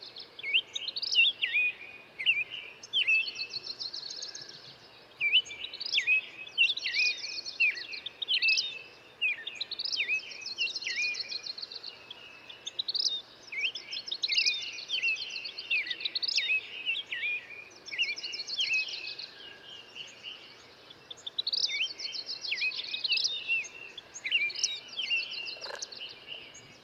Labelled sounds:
Vermilion Flycatcher (Pyrocephalus obscurus)
- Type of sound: dawn song